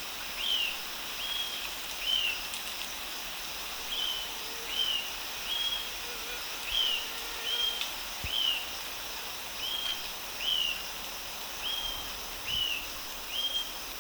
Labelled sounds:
Grey-crowned Flatbill (Tolmomyias poliocephalus)
- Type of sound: call